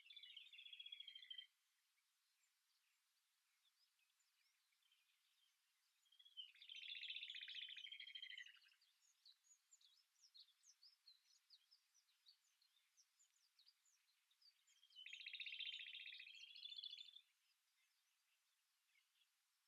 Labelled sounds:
Rufous-tailed Robin (Larvivora sibilans)
- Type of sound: song